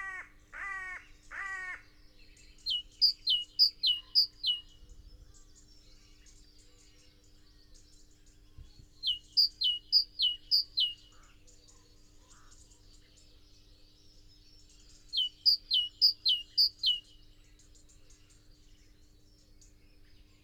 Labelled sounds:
Great Tit (Parus major)